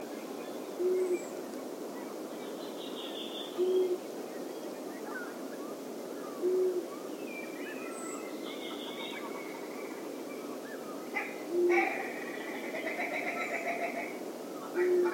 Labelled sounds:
Long-eared Owl (Asio otus)
- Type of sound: song
- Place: Kvaløya, Tromsø, Troms, Norway
- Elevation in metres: 20
- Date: 2016-05-02 23:00
- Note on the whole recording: Zoom H5, Telinga stereo overnight recording near spruce plantation